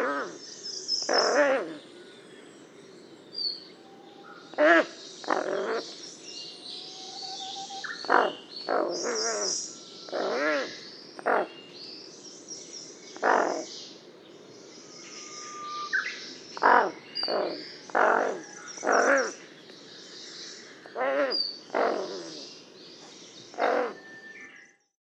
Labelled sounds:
Large-billed Crow (Corvus macrorhynchos)
- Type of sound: call
- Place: Tairo-Ike, Miyakejima, Japan
- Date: 2015-05-22 8:00
- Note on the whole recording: soft calls at close range